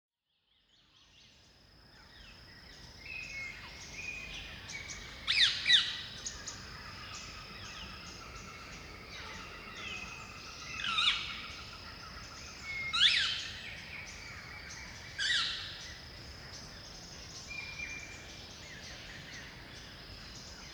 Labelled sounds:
Rose-ringed Parakeet (Psittacula krameri)
- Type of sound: call
- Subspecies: borealis
- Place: Bardiya National Park, Bardiya, Lumbini Province, Nepal
- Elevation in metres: 170
- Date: 2023-02-27 07:00